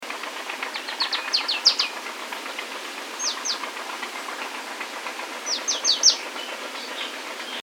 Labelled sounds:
Marsh Tit (Poecile palustris)
- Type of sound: call
- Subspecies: hellmayri
- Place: China Fujin Hei Yupao National Wetlands Park, Heilongjiang, China
- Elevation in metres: 60
- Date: 2012-07-04 11:25